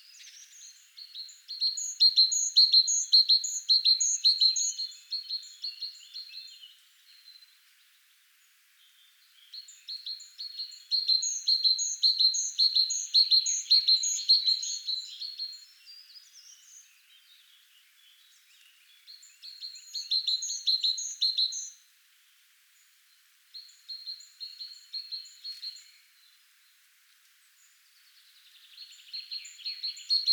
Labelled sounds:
Great Tit (Parus major)
- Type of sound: song